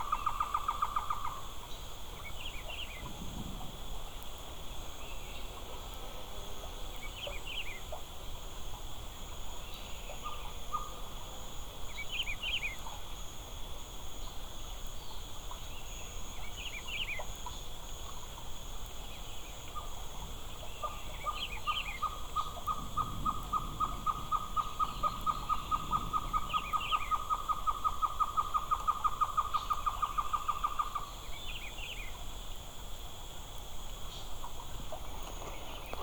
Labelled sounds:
Great Antshrike (Taraba major)
- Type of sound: song